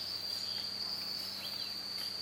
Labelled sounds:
Long-tailed Tyrant (Colonia colonus)
- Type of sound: song
- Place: Caturaí-Goiás Rio dos peixes, Brazil
- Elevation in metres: 700
- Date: 2023-05-09 9:40